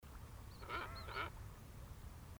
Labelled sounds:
Glossy Ibis (Plegadis falcinellus)
- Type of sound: flight call
- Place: Paraje Natural Brazo del Este del Guadalquivir, Spain
- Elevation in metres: 0
- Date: 2017-12-08
- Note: grabado a la orilla de una charca bastante despejada de vegetación con algún taraje